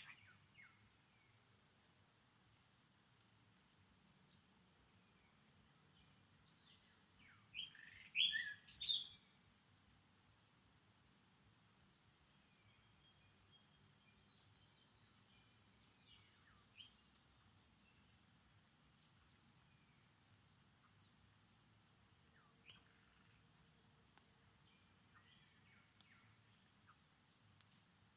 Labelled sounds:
Blue Mockingbird (Melanotis caerulescens)